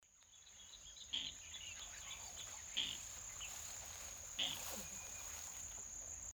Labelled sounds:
Slaty-breasted Rail (Lewinia striata)
- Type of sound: song
- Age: adult
- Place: Hangzhou, Zhejiang, China
- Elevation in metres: 130
- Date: 2022-06-17 07:12